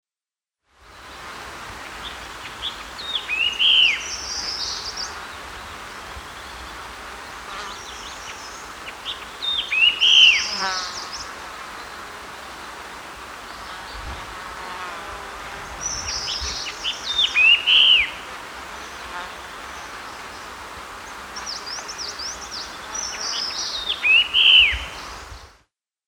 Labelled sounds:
Brown Parrotbill (Cholornis unicolor)
- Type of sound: song
- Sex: male
- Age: adult
- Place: Pele La, Bhutan
- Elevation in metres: 3100
- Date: 1994-05-03 10:30